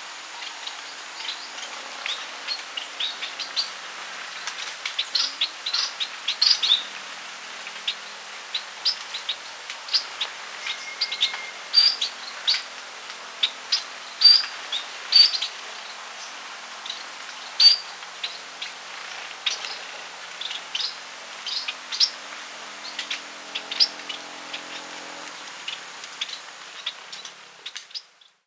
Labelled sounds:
White-rumped Munia (Lonchura striata)